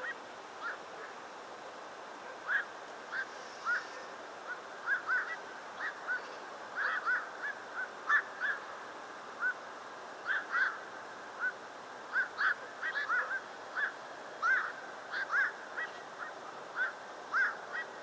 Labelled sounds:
Black-crowned Night Heron (Nycticorax nycticorax)
- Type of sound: nocturnal flight call